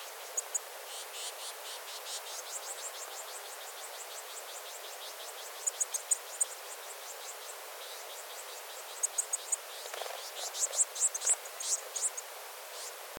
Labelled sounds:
Plumbeous Sierra Finch (Geospizopsis unicolor)
- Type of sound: call